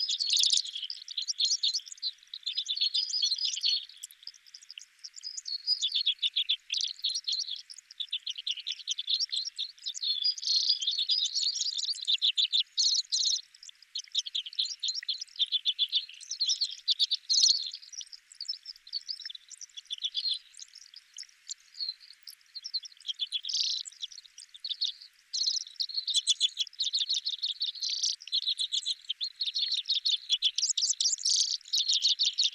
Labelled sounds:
Common Redpoll (Acanthis flammea)